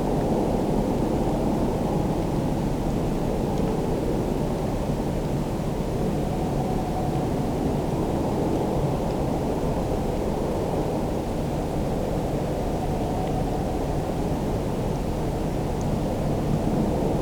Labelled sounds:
Ural Owl (Strix uralensis)
- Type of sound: alarm call